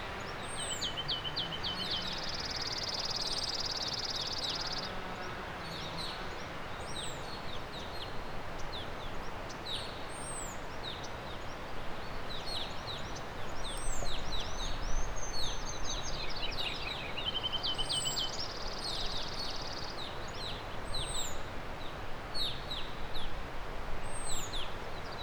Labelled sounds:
Ruby-crowned Kinglet (Corthylio calendula)
- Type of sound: song